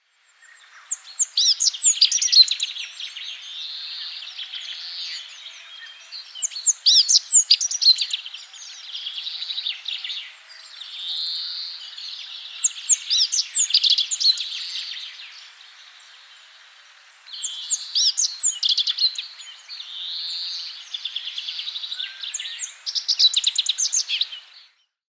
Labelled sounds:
Rock Bunting (Emberiza cia)
- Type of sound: song
- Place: Serranía de Ronda (near Ronda), Málaga, Andalucía, Spain
- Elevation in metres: 1300
- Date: 2016-03-24 09:00